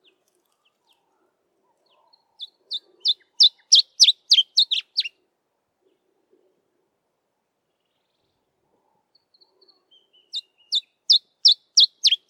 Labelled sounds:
Cape Bunting (Emberiza capensis)
- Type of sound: song
- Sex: male
- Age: adult
- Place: Aberdeen Plain (near Noagashoogte), Western District, Eastern Cape, South Africa
- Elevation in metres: 500
- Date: 2022-08-10 08:00
- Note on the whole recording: Male Cape Bunting seen singing from the top of a bush on a calm, warm winter's morning in the southern Karoo